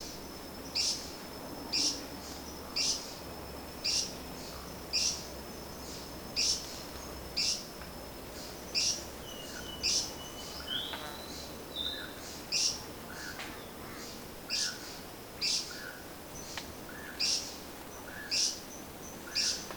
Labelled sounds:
White-whiskered Hermit (Phaethornis yaruqui)
- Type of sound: song, lek
- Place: Reserva Natural río Ñambí, Vereda el Barro, Altaquer, Barbacoas, Nariño., Colombia
- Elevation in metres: 1300
- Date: 2014-01-28 08:41